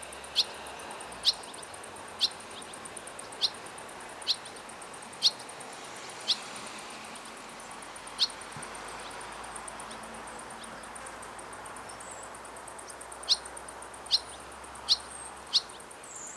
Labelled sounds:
Barn Swallow (Hirundo rustica)
- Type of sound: call